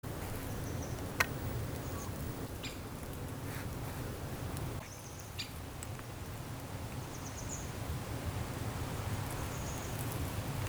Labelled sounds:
White-winged Woodpecker (Dendrocopos leucopterus)
- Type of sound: call
- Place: Zhabagly, South Kazakhstan province, Kazakhstan
- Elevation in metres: 1700
- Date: 2014-05-14 12:00